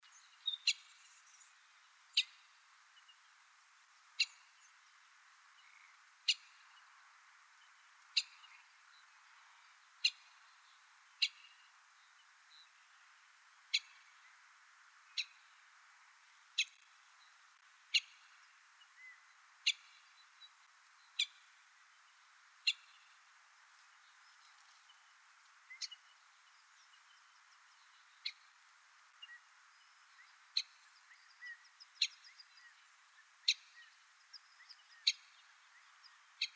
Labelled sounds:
California Thrasher (Toxostoma redivivum)
- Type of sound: call
- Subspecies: redivivum
- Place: Lake Hodges, San Diego, California, United States
- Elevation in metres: 200
- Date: 1995-04-09